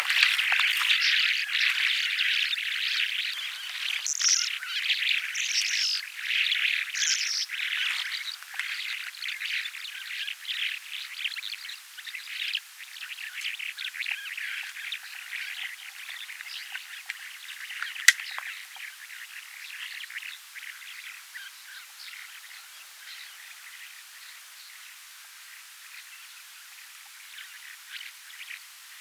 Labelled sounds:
Calandra Lark (Melanocorypha calandra)
- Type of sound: flight call
- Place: Istres, Bouches-du-Rhône, Provence-Alpes-Côte d'Azur, France
- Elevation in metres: 20
- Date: 2017-02-26 16:00